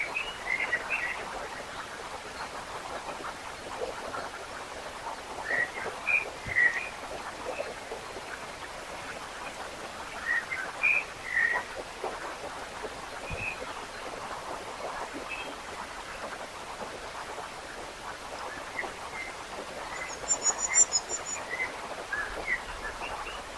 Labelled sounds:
Semicollared Flycatcher (Ficedula semitorquata)
- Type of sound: song